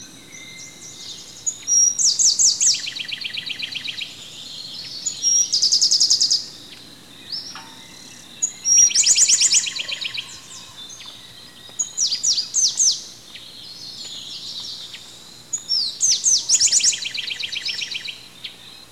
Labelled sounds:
Rufous-capped Brushfinch (Atlapetes pileatus)
- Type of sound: song
- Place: Cola de Caballo area, Nuevo Leon, Mexico
- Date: 2000-05-29 09:00
- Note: ID certainty 100%. (Archiv. tape 101 side A track 23 seq. B)